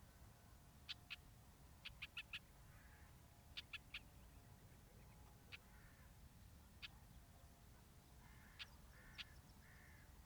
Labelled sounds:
Booted Warbler (Iduna caligata)